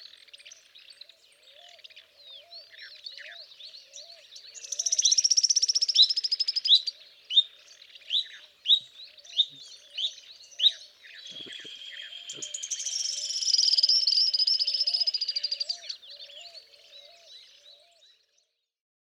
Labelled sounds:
Stripe-crowned Spinetail (Cranioleuca pyrrhophia)
- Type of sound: song